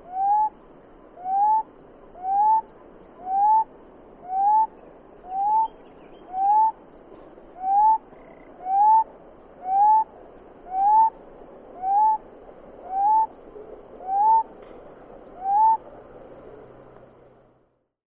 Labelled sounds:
Red-chested Flufftail (Sarothrura rufa)